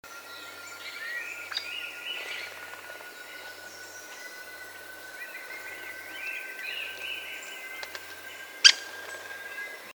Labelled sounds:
Saffron Toucanet (Pteroglossus bailloni)
- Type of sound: call
- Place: Intervales State Park. Carmo road, Brazil
- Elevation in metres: 900
- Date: 2003-02-12 06:57